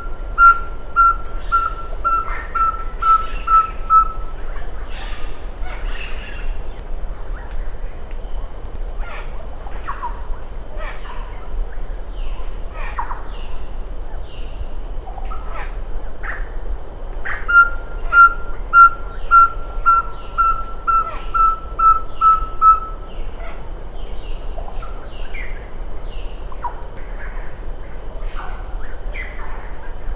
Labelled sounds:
Rusty-belted Tapaculo (Liosceles thoracicus)
- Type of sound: song